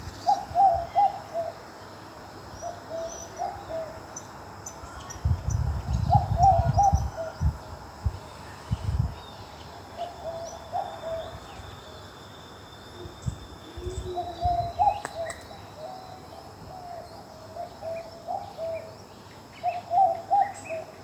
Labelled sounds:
Bar-shouldered Dove (Geopelia humeralis)
- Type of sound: call
- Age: adult
- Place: Nightcliff, Darwin Municipality, Northern Territory, Australia
- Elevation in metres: 10
- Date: 2022-12-06 06:20
- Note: vocalisations of two birds; typical morning calls